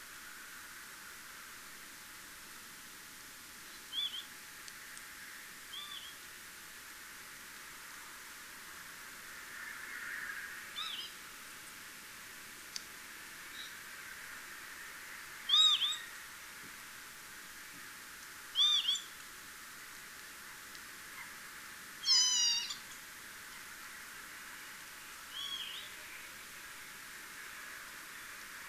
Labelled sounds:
Northern Lapwing (Vanellus vanellus)
- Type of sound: nocturnal flight call
- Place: Saint-Vincent-sur-Jard, Vendée, Pays de la Loire, France
- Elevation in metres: 10
- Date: 2020-10-09 20:14
- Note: Editing : Noise reduction SM4 ; Gain: 16 dB ; Pre-amp: 26 dB ; High pass filter 1 kHz